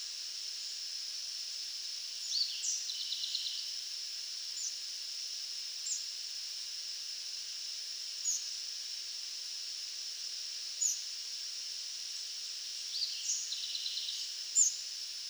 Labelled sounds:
Red-legged Honeycreeper (Cyanerpes cyaneus)
- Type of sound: call
- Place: Аројо Секо, Xico, Veracruz, Mexico
- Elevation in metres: 1400
- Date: 2023-07-12 08:33
- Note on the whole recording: a couple,male and female foraging